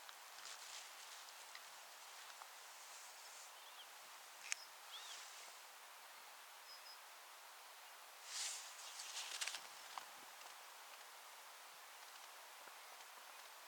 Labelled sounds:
Western Marsh Harrier (Circus aeruginosus)